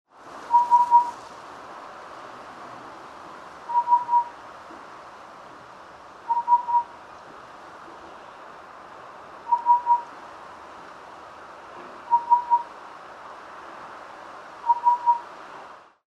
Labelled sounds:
Southern Boubou (Laniarius ferrugineus)
- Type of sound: call
- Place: Kurisa Moya, Tzaneen, Limpopo, South Africa
- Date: 2013-02-05 18:00